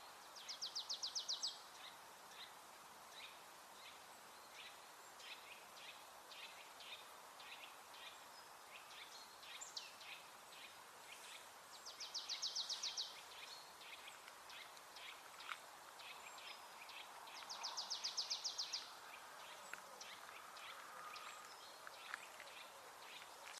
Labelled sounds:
Marsh Tit (Poecile palustris)